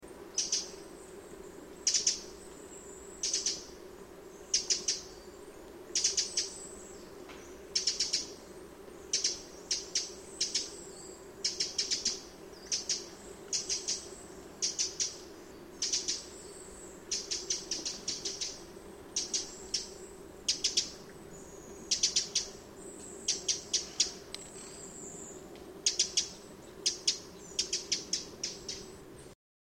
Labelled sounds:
Eurasian Wren (Troglodytes troglodytes)
- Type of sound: alarm call
- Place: Prémillieu, Ain, Auvergne-Rhône-Alpes, France
- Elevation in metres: 900
- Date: 2017-10-14 10:00